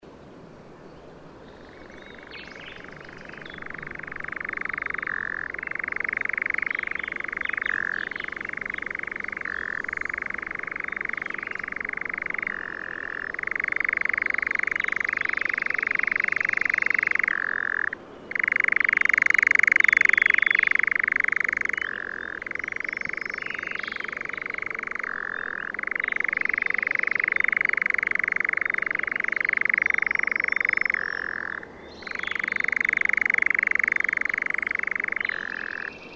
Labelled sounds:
European Nightjar (Caprimulgus europaeus)
- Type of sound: call, song
- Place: Ca n'Estruch, Esparreguera, Catalunya, Spain
- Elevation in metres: 130
- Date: 2019-06-14 21:50